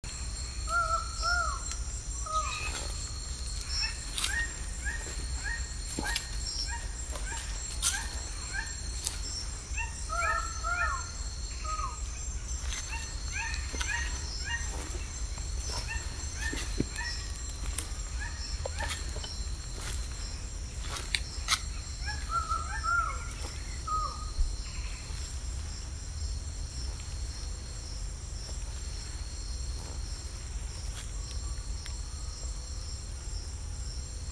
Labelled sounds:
Buckley's Forest Falcon (Micrastur buckleyi)
- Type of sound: song
- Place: Centro de Investigación y Conservación de Río Los Amigos (CICRA), Peru
- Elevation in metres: 260
- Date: 2018-07-05 16:30